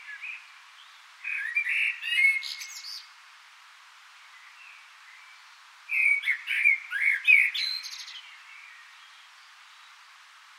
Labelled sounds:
Common Blackbird (Turdus merula)
- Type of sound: song